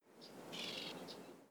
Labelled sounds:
Brown-throated Martin (Riparia paludicola)
- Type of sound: flight call
- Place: 10000 Flamingo Lodge, Ethiopia
- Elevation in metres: 1600
- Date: 2018-10-26 16:00